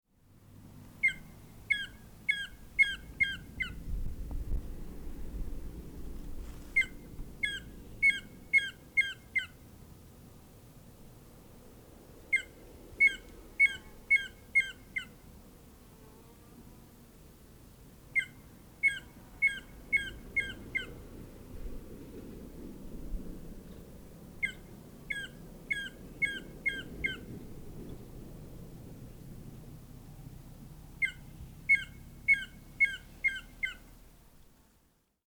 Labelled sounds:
Cajamarca Antpitta (Grallaria cajamarcae)
- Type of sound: song
- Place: Cruz Conga, Cajamarca, Peru
- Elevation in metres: 3150
- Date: 2008-11-14 11:00